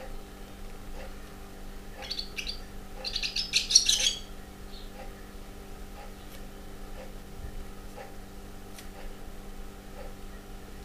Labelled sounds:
Barn Swallow (Hirundo rustica)